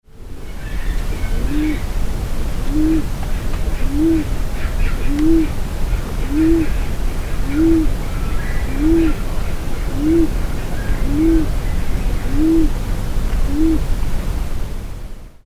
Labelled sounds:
Band-tailed Pigeon (Patagioenas fasciata)
- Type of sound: song
- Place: Pacoyan Property, Carpish Mountains, Peru
- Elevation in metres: 3000
- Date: 2009-10-27 6:25